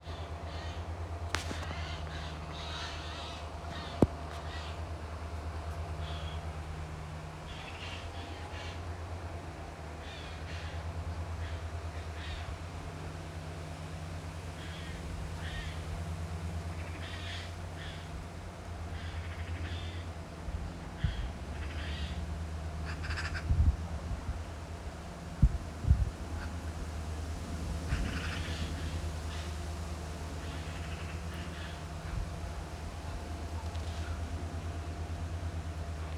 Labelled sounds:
Eurasian Jay (Garrulus glandarius)
- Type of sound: alarm call, call
- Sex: male
- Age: adult
- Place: Apex Lake (near Burnham-on-Sea), Somerset, England, United Kingdom
- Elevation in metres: 10
- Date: 2023-09-11 14:50